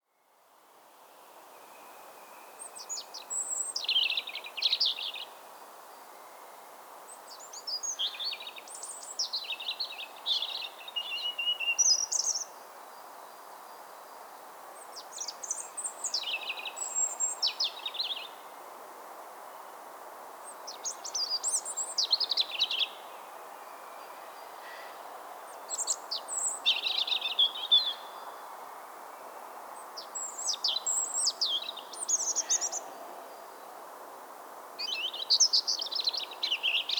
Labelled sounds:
European Robin (Erithacus rubecula)
- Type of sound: song
- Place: Tychy, Tychy, śląskie, Poland
- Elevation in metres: 240
- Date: 2021-04-17 16:55
- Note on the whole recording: Coniferous forest, ME 66, Tascam DR - 100 MK III